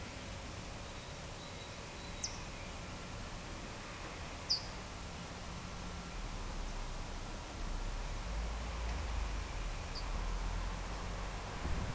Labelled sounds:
Yellowhammer (Emberiza citrinella)
- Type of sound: call, flight call, nocturnal flight call
- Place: Rochefort, Charente-Maritime, Nouvelle-Aquitaine, France
- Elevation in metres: 10
- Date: 2024-03-07 05:56
- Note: 2 types of call